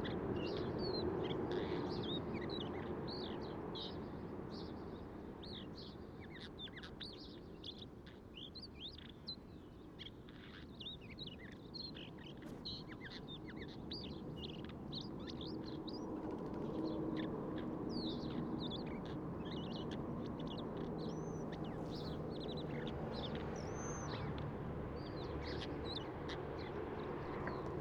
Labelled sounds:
Red-tailed Wheatear (Oenanthe chrysopygia)
- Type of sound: song